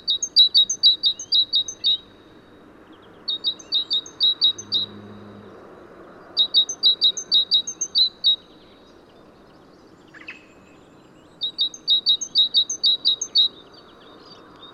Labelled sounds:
Great Tit (Parus major)
- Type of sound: song